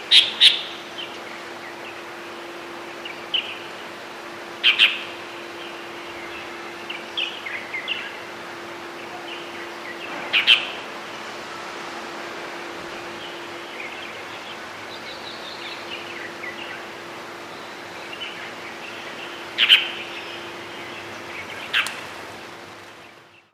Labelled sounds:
Light-vented Bulbul (Pycnonotus sinensis)